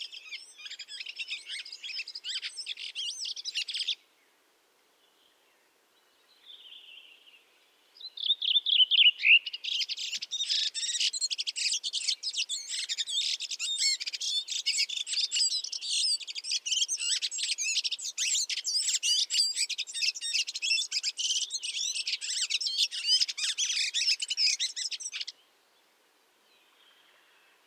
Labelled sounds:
Redwing (Turdus iliacus)
- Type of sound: song